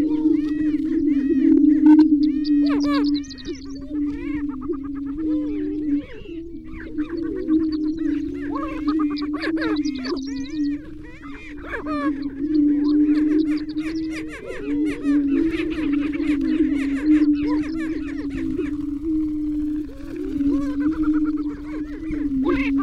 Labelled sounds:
Greater Prairie Chicken (Tympanuchus cupido)
- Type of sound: display